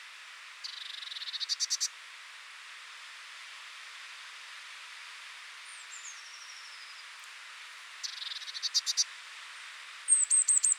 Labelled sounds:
Eurasian Blue Tit (Cyanistes caeruleus)